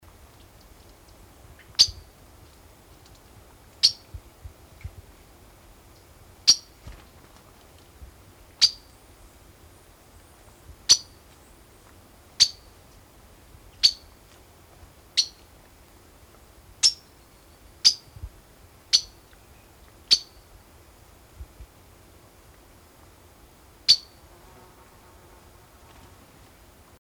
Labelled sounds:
Streaked Tuftedcheek (Pseudocolaptes boissonneautii)
- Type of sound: call
- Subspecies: oberholseri
- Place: Zamora-Chinchipe: camp on Ventanilla-Christopher Parson trail, Reserva Tapichalaca, Ecuador
- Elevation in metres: 2550
- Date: 2005-09-20 12:55